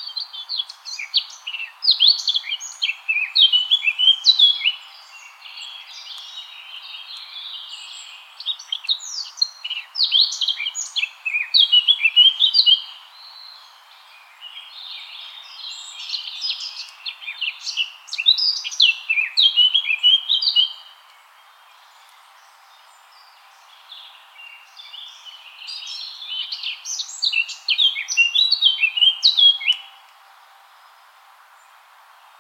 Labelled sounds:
Eurasian Blackcap (Sylvia atricapilla)
- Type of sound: song